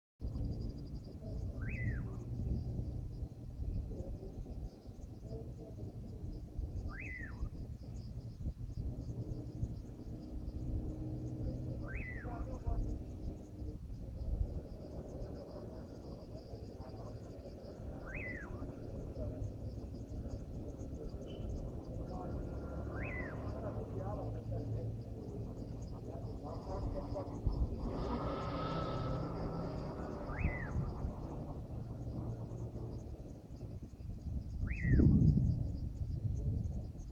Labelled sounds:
Pauraque (Nyctidromus albicollis)
- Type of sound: song
- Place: Salvador, Bahia, Brazil
- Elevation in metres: 0
- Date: 2014-08-19 01:30
- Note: A vocalização foi gravada em um smartphone NOKIA E7-00 no modo de gravação em Alta Qualidade, arquivo salvo na extensão ".mp4" e foi convertido para a extensão ".mp3". O espécime se encontrava em uma área urbana de Salvador no bairro de Jardim das Margaridas, a área possui manchas de vegetação de Mata Atlântica